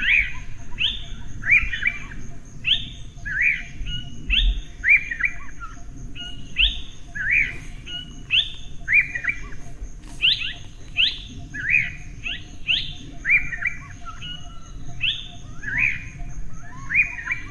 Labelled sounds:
Yellow-browed Bulbul (Acritillas indica)
- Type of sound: call